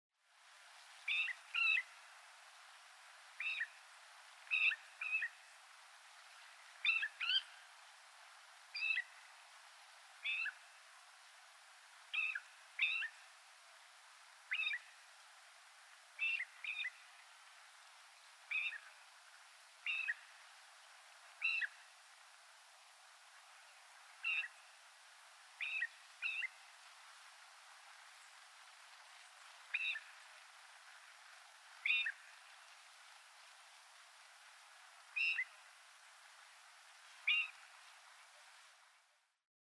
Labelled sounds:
Loggerhead Shrike (Lanius ludovicianus)
- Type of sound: song
- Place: Whitewater Draw WA, near McNeal, Cochise Co, Arizona, United States
- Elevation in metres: 1200
- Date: 2012-02-05 14:37